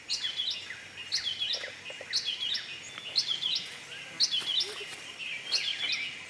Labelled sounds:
Rose-breasted Chat (Granatellus pelzelni)
- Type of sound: call
- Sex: male
- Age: adult
- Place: Cidelândia, Reserva da Suzano, Maranhão: BR, Brazil
- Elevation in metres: 320
- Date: 2022-12-03 10:03
- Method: in the hand